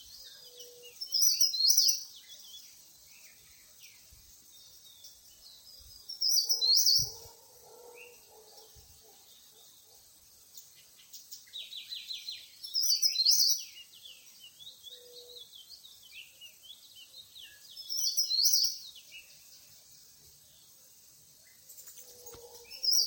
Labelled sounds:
Isthmian Wren (Cantorchilus elutus)
- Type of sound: song